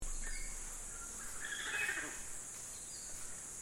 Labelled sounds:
Green Wood Hoopoe (Phoeniculus purpureus)
- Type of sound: call, song
- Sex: male
- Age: adult
- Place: Mbam et Djerem National Park second camp near the saline, Djerem, Adamawa, Cameroon
- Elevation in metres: 800
- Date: 2019-03-05 15:30
- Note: Male? heard on forest interior , but very close to the saline